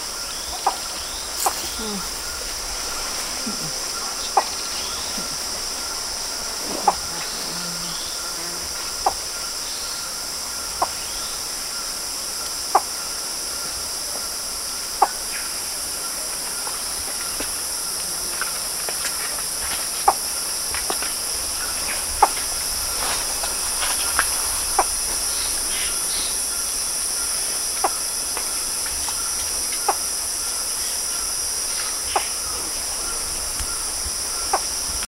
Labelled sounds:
Green-billed Malkoha (Phaenicophaeus tristis)
- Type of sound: call